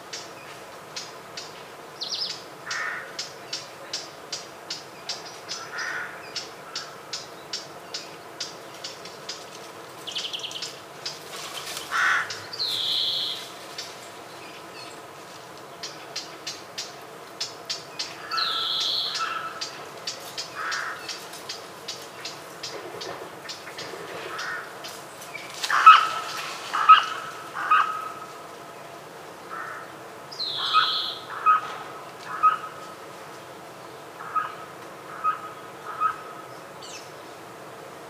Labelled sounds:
Rook (Corvus frugilegus)
- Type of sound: call, flight call
- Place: Montpellier, Hérault, Occitanie, France
- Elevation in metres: 40
- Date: 2024-01-20 08:45